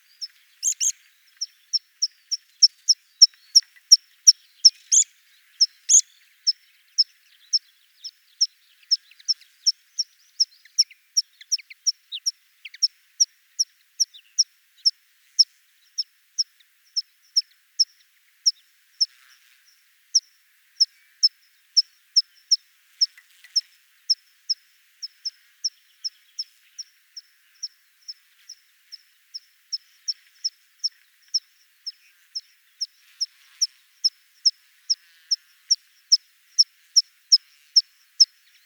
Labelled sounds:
Water Pipit (Anthus spinoletta)
- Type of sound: alarm call
- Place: Micigliano, Provincia di Rieti, Lazio, Italy
- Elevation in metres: 1900
- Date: 2015-07-07 11:00